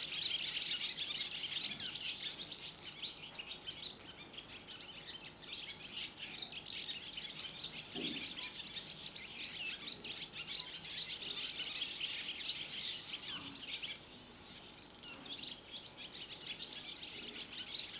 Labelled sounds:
Barn Swallow (Hirundo rustica)